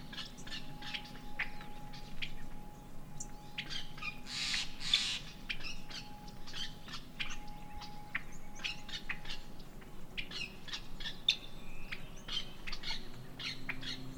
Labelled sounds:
Virginia Rail (Rallus limicola)
- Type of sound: call